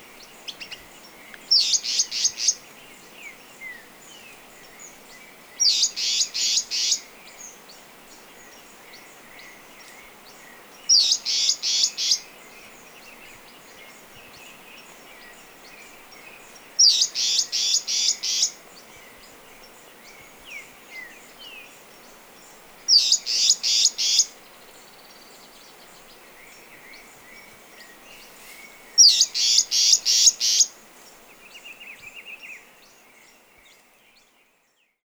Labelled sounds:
Rufous-tailed Antbird (Drymophila genei)
- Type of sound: canto